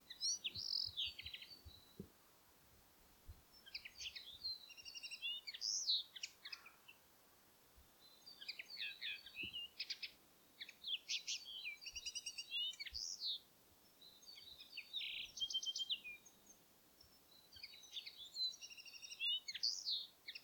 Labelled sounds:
Common Linnet (Linaria cannabina)
- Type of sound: song
- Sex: male
- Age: adult
- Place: Viborg, Viborg Municipality, Central Denmark Region, Denmark
- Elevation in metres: 40
- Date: 2021-04-10 18:24
- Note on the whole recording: Noise from wind and traffic reduced